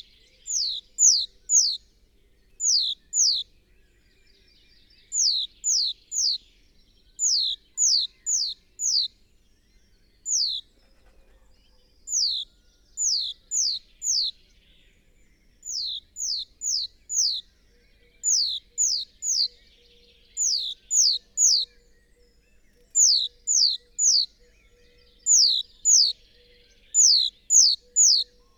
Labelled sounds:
Eurasian Blue Tit (Cyanistes caeruleus)
- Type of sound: song